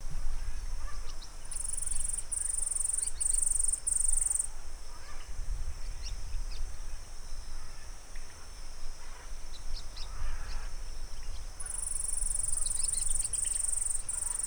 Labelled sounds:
Gilded Sapphire (Hylocharis chrysura)
- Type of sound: song
- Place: Barba Azul Nature Reserve, Beni, Bolivia
- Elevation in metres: 160
- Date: 2015-07-17 08:53
- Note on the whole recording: Singing from a tree at the edge of a palm forest island